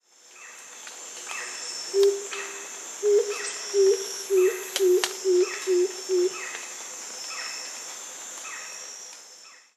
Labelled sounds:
Short-toed Coucal (Centropus rectunguis)
- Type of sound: song
- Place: Panti Bird Sanctuary, Johor, Malaysia
- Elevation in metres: 10